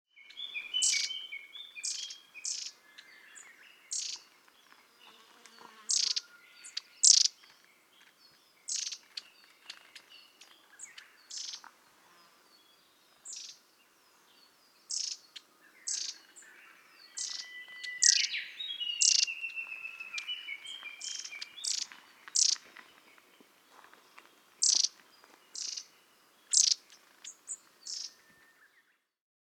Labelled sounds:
Long-tailed Tit (Aegithalos caudatus)
- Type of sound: call
- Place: Oketo Lake forest, Hokkaido, Japan
- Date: 2015-06-02 7:00